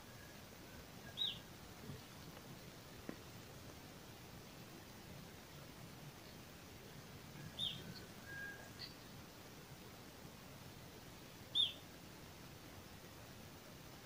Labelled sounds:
Pale-edged Flycatcher (Myiarchus cephalotes)
- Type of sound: call
- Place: Reserva Ecológica San Sebastián La Castellana Envigado, Antioquia, Colombia
- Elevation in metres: 2800
- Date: 2017-03-27 16:00